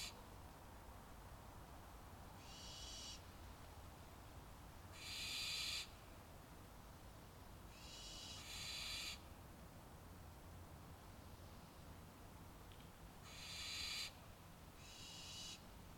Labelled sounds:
Western Barn Owl (Tyto alba)